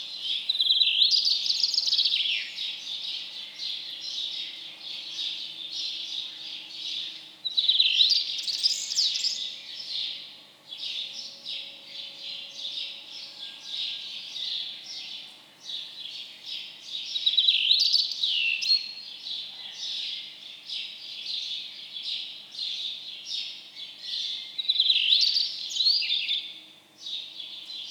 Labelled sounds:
Common Redstart (Phoenicurus phoenicurus)